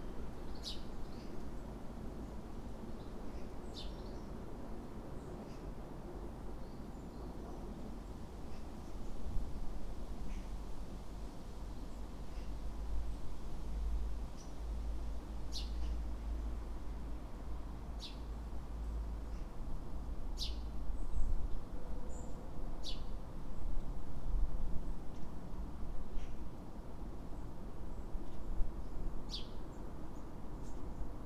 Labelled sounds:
House Sparrow (Passer domesticus)
- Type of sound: call